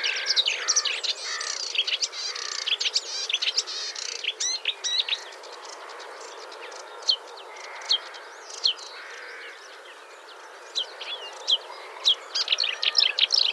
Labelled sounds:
Marsh Warbler (Acrocephalus palustris)
- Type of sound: song